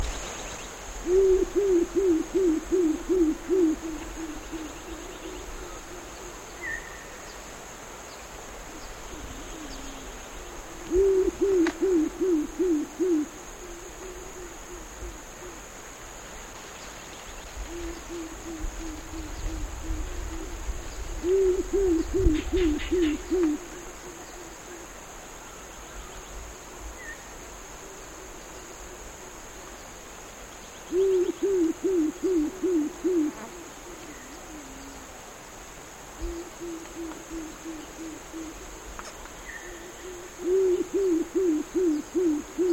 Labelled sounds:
Spectacled Imperial Pigeon (Ducula perspicillata)
- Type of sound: song
- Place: Buru, Indonesia
- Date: 1999-01-01
- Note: Previously published on AVoCet as AV4181. Certainty: not specifically indicated; recordist normally sees birds recorded and indicates if any question. ID determined by: 100%. GPS: known to be from Mada area